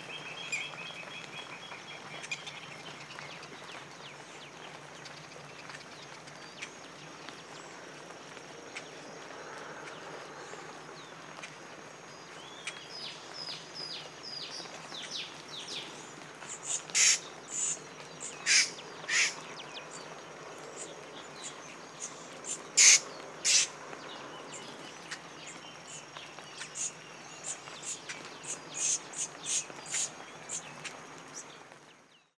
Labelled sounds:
Fasciated Wren (Campylorhynchus fasciatus)
- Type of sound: call